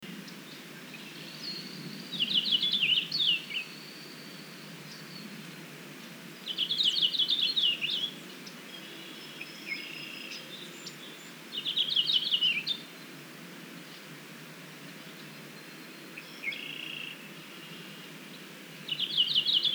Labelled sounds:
Purple Finch (Haemorhous purpureus)
- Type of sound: call, song
- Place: McDowell Forest Preserve, DuPage County, Illinois, United States
- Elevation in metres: 220
- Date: 2017-04-29 07:29